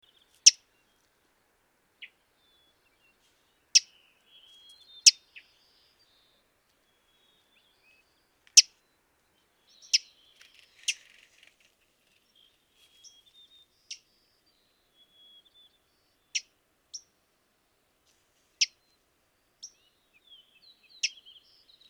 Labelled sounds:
Slate-colored Fox Sparrow (Passerella schistacea)
- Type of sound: call
- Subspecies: altivagans
- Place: Wilcox Creek Campground, Jasper National Park, Alberta, Canada
- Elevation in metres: 2100
- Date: 2014-07-15 06:00